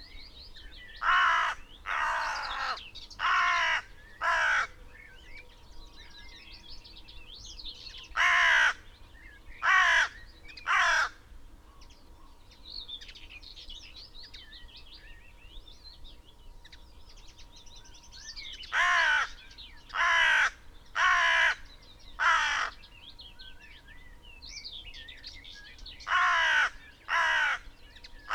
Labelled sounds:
Carrion Crow (Corvus corone)
- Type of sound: call